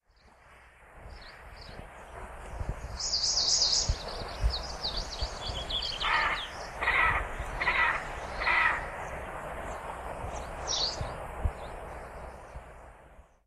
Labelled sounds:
Blue Eared Pheasant (Crossoptilon auritum)
- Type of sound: song
- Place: Beishan National Forest Park, Haidong, Qinghai, China
- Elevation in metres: 3200
- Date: 2013-06-15 10:00